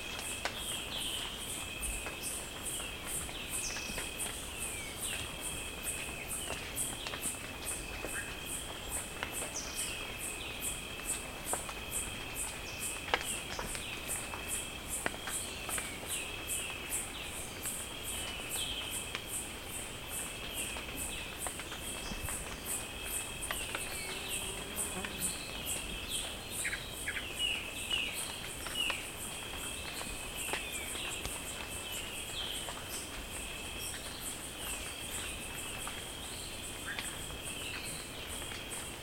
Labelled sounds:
Bicolored Antvireo (Dysithamnus occidentalis)
- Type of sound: song